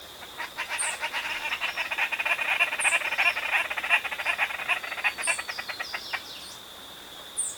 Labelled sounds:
Henna-capped Foliage-gleaner (Clibanornis rectirostris)
- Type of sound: song
- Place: Belo Vale, Minas Gerais, Brazil
- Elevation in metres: 800
- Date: 2013-04-24 06:27